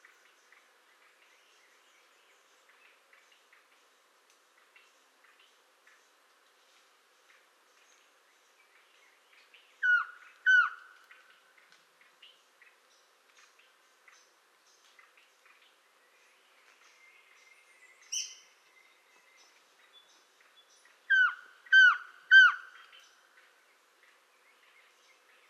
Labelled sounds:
Collared Trogon (Trogon collaris)
- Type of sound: song